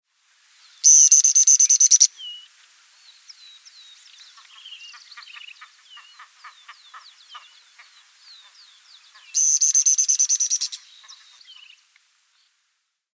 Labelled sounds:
Plain-mantled Tit-Spinetail (Leptasthenura aegithaloides)
- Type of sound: song
- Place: Laguna Verde, Tierra del Fuego, XII Region, Chile
- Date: 2005-11-15